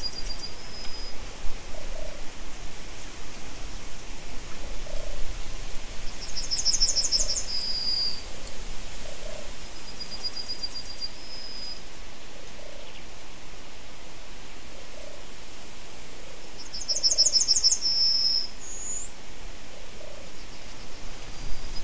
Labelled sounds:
Yellowhammer (Emberiza citrinella)
- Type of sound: song